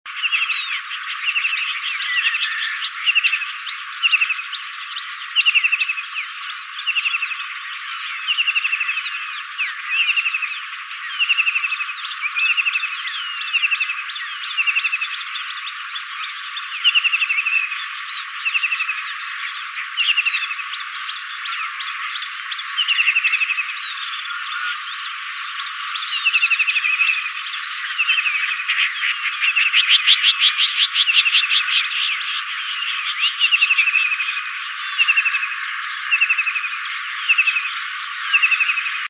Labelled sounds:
White-throated Kingfisher (Halcyon smyrnensis)
- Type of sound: song
- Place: Nyaung-U, Mandalay Region, Myanmar
- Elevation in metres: 70
- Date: 2018-03-31 07:00